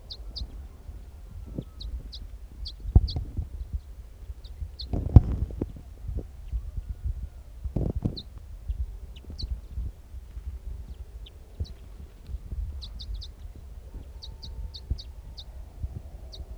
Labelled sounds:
Long-tailed Widowbird (Euplectes progne)
- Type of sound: call